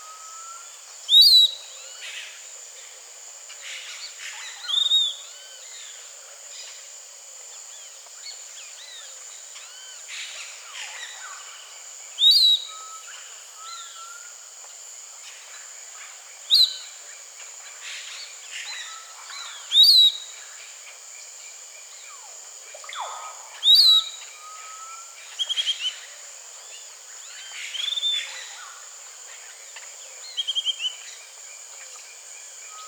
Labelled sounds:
Piratic Flycatcher (Legatus leucophaius)
- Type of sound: song
- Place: Reserva Natural Palmarí, Rio Javarí, AM, Brazil
- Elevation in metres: 80
- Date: 2018-10-13 16:30